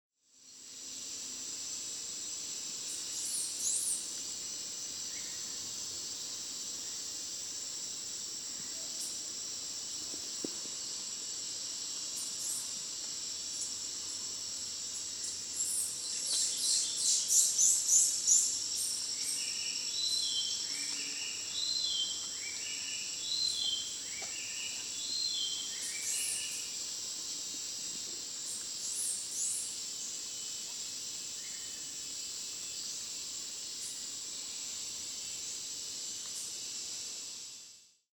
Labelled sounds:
Grey-headed Tanager (Eucometis penicillata)
- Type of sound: song
- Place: Plantation trail, Panama
- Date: 2015-02-21 7:00